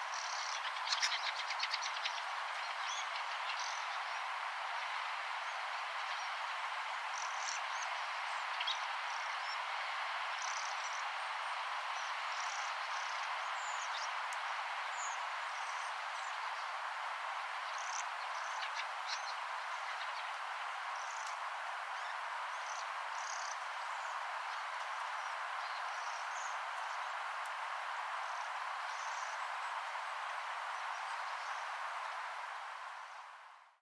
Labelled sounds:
Mistle Thrush (Turdus viscivorus)
- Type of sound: flight call